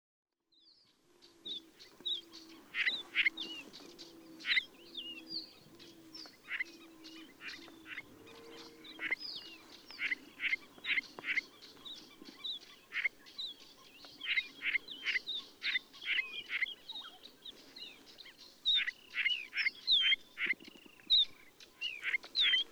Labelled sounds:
Dambo Cisticola (Cisticola dambo)